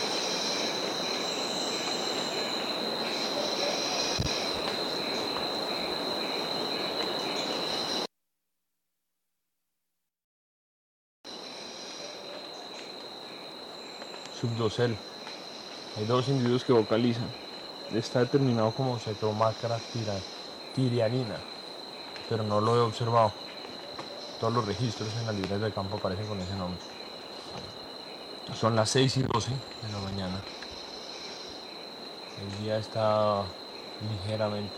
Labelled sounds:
Lineated Foliage-gleaner (Syndactyla subalaris)